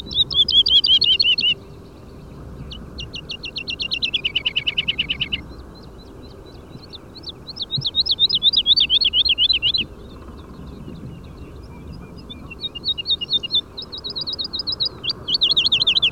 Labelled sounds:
Woodlark (Lullula arborea)
- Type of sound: song